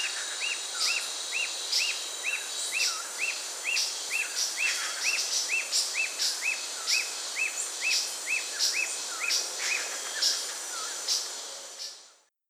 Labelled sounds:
Grey-cheeked Nunlet (Nonnula frontalis)
- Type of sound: song